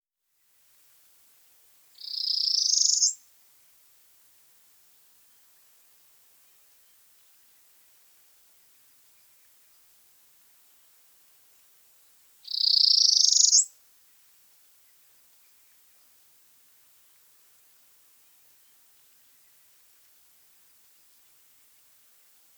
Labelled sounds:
Northern Parula (Setophaga americana)
- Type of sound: call, song
- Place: Proctor Valley Rd, San Diego County, California, United States
- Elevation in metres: 170
- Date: 2023-05-23 07:35
- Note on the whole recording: vagrant